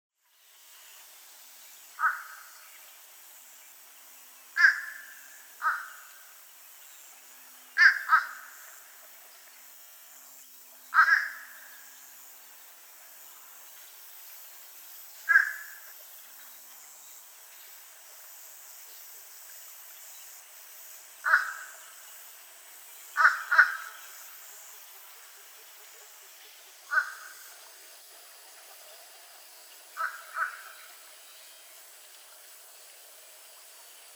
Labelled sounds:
Fish Crow (Corvus ossifragus)
- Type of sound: call
- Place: Orlando Wetlands, Christmas, Orange County, Florida, United States
- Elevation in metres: 0
- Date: 2013-06-18 08:34
- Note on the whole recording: Small flock in palms